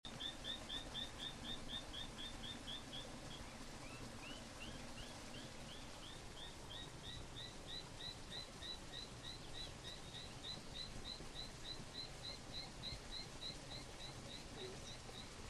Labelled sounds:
Ancash Tapaculo (Scytalopus affinis)
- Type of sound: song
- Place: Llanganuco lakes, Huascaran National Park, Ancash, Peru
- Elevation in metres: 4800
- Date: 2016-08-11 09:00
- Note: By the entrance gate to the national park